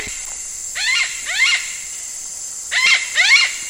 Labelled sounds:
Eclectus Parrot (Eclectus roratus)
- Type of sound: flight call
- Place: Weda, Central Halmahera, North Maluku, Indonesia
- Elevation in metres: 80
- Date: 2014-09-23 09:00